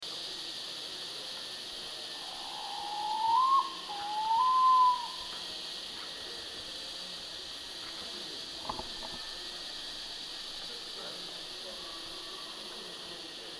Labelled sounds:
North Moluccan Pitta (Erythropitta rufiventris)
- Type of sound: song
- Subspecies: rufiventris
- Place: Buli Road, East Halmahera, North Maluku, Indonesia
- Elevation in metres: 533
- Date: 2017-08-13 15:22